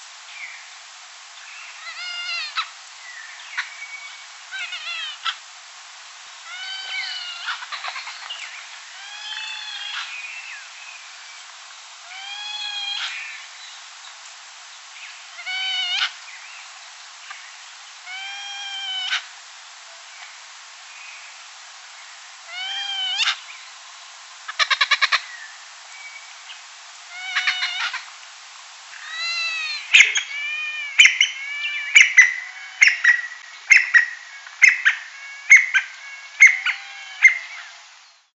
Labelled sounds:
Great Rufous Woodcreeper (Xiphocolaptes major)
- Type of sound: call
- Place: Laguna Ganso, Hayes, Paraguay
- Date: 2001-08-22